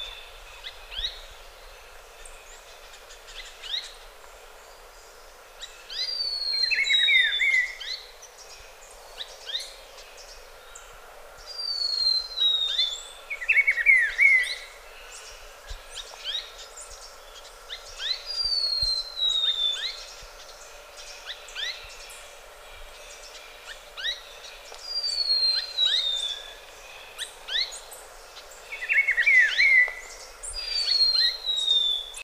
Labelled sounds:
Buff-breasted Mountain Tanager (Dubusia taeniata)
- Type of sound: song